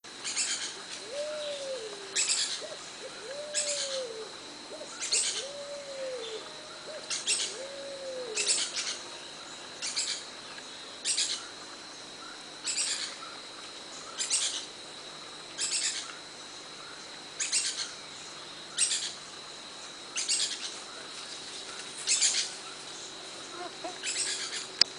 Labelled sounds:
White-spotted Woodpecker (Veniliornis spilogaster)
- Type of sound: song
- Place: Salete, Santa Catarina, Brazil
- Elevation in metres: 460
- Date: 2012-01-29 07:56